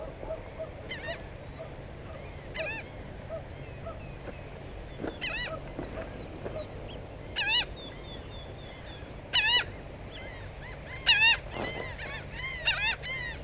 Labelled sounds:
Laughing Gull (Leucophaeus atricilla)
- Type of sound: call, flight call
- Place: Topolobampo, Ahome, Sinaloa, Mexico
- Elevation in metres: 40
- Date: 2020-03-10 08:00